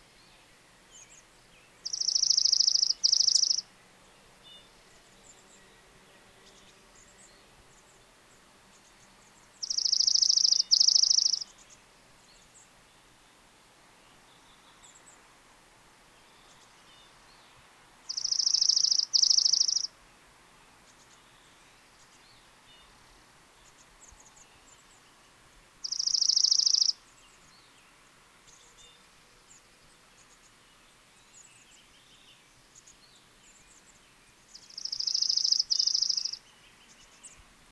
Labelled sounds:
Dark-eyed Junco (Junco hyemalis)
- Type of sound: song